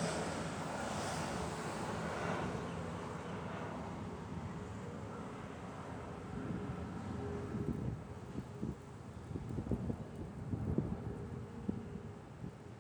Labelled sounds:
Common Myna (Acridotheres tristis)
- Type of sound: song